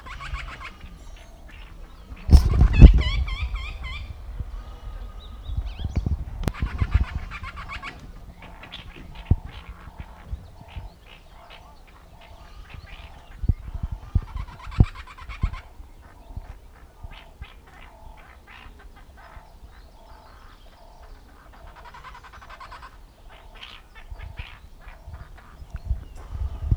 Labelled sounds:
Red-throated Wryneck (Jynx ruficollis)
- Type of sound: song